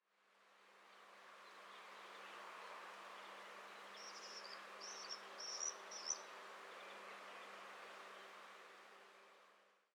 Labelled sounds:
Common Swift (Apus apus)
- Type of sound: flight call
- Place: Bodegraven, Bodegraven-Reeuwijk, Zuid-Holland, Netherlands
- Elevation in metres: 0
- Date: 2021-06-09 5:13